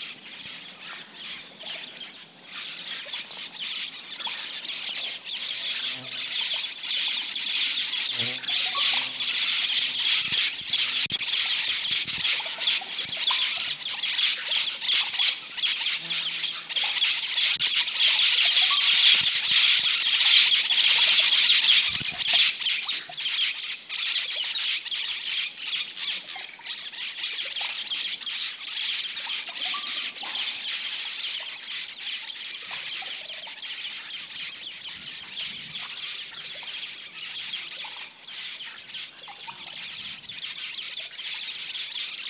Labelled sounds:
Blue-headed Parrot (Pionus menstruus)
- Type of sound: song